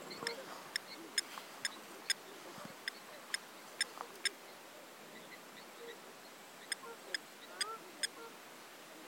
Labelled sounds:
Blacksmith Lapwing (Vanellus armatus)
- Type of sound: call
- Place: Klerksdorp, Southern DC, North West, South Africa
- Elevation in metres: 1400
- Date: 2018-05-22 11:30